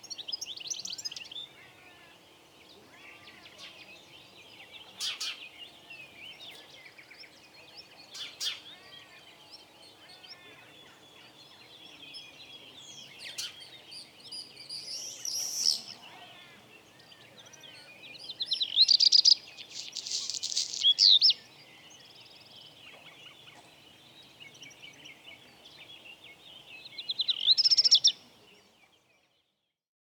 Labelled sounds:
Black Redstart (Phoenicurus ochruros)
- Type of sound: song